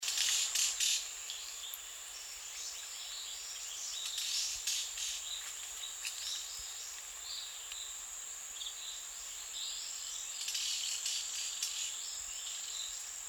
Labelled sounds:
White-bellied Blue Flycatcher (Cyornis pallidipes)
- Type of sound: call
- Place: Khotigao, WLS, Canacona- Goa, India
- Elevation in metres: 100
- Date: 2016-10-16 16:30